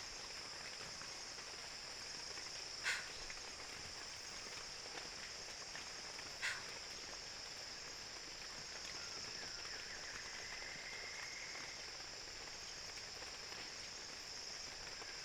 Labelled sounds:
Wilson's Bird-of-paradise (Diphyllodes respublica)
- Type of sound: song